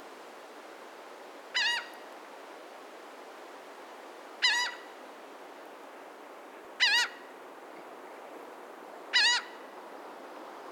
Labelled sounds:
Laughing Gull (Leucophaeus atricilla)
- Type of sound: call
- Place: Manomet Bird Observatory, Manomet, Plymouth County, Massachusetts, United States
- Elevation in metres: 20
- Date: 2010-05-21